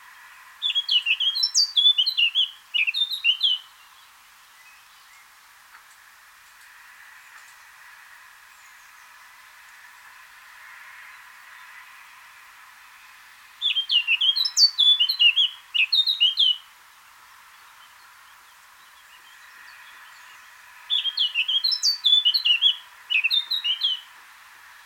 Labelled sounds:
Eurasian Blackcap (Sylvia atricapilla)
- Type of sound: song